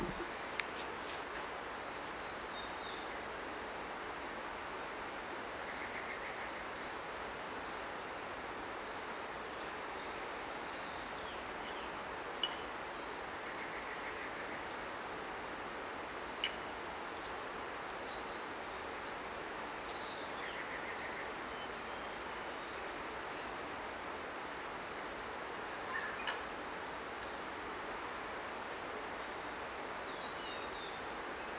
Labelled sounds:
White-breasted Nigrita (Nigrita fusconotus)
- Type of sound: call, song
- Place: Lobeke National Park, Headquarters, Mambele, Cameroon
- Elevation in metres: 420
- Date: 2019-03-15 09:30